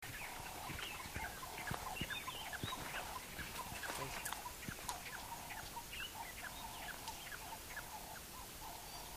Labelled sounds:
Black-billed Barbet (Lybius guifsobalito)
- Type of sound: song
- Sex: female, male
- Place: Kavirondo Escarpment, Kenya
- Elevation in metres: 1400
- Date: 2012-02-18 08:00
- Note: Typical vocalization of a pair